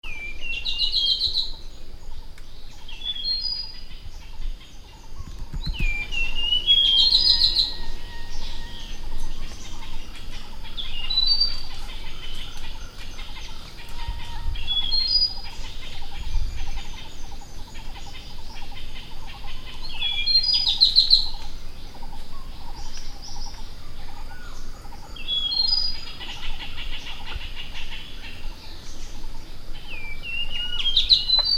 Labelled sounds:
Scaly-crowned Babbler (Malacopteron cinereum)
- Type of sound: call, song
- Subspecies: indochinense
- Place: Seima Biodiversity Conservation Area - ONP Trail, Cambodia
- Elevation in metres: 150
- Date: 2012-03-19 10:25